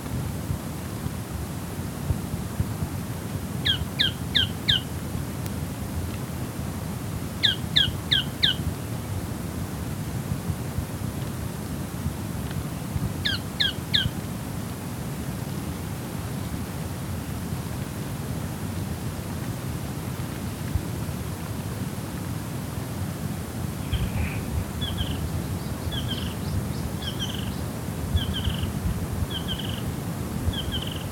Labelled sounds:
Tschudi's Tapaculo (Scytalopus acutirostris)